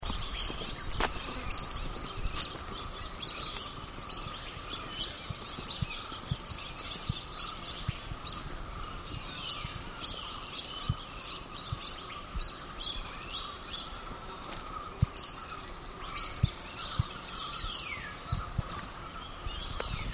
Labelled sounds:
Malabar Whistling Thrush (Myophonus horsfieldii)
- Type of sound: song
- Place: Thattekad, Ernakulam, Kerala, India
- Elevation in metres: 40
- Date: 2016-01-16 09:00